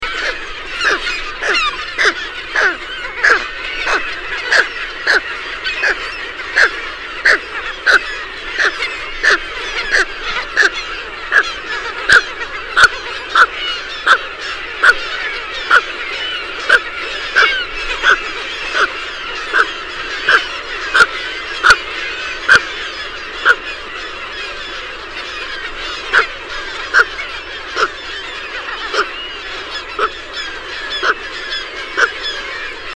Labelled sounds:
American White Pelican (Pelecanus erythrorhynchos)
- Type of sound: call
- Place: Riverside Reservoir, Weld Co., Colorado, United States
- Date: 2009-06-27 06:20
- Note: calls from a young chick still completely covered in down. I was unable to record any adults over the cacophony of California Gulls